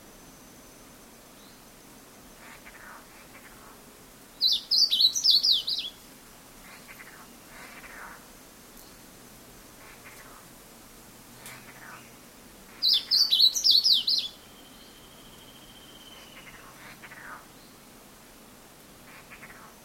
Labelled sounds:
Blackish-blue Seedeater (Amaurospiza moesta)
- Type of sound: song